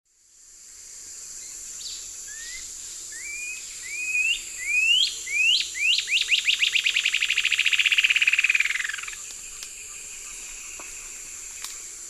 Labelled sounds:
Cinereous Antshrike (Thamnomanes caesius)
- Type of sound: song
- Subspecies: glaucus
- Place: Sucumbíos: 'Sacha Lodge', n bank Río Napo, Ecuador
- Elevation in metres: 220